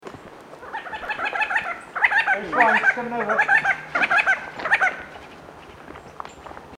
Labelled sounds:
Resplendent Quetzal (Pharomachrus mocinno)
- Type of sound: flight call
- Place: Copey District, Dota, San José, Costa Rica
- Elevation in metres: 2600
- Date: 2019-07-24 16:00